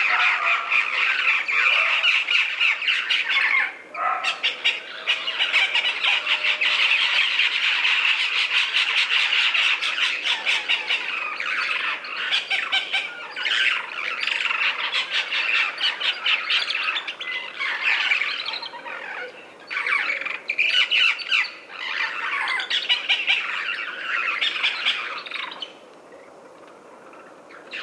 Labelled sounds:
White-fronted Amazon (Amazona albifrons)